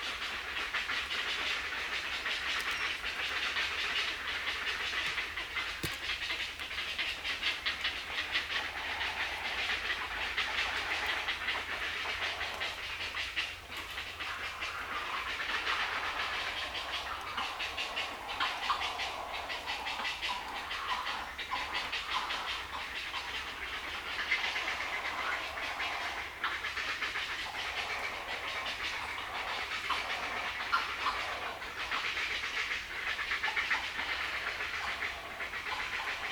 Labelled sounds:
Grey Heron (Ardea cinerea)